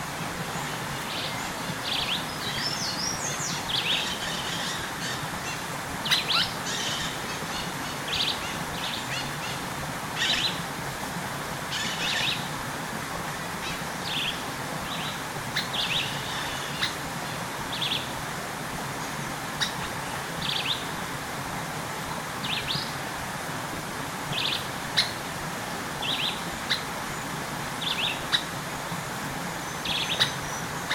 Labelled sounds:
White-eyed Foliage-gleaner (Automolus leucophthalmus)
- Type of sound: call